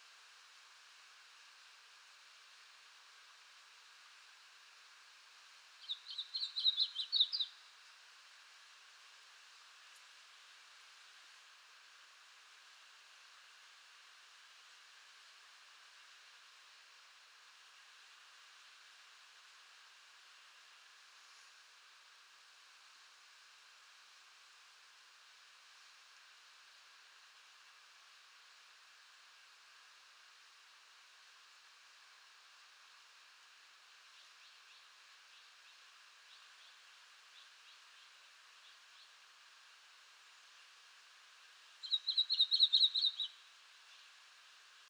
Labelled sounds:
Painted Whitestart (Myioborus pictus)
- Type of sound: song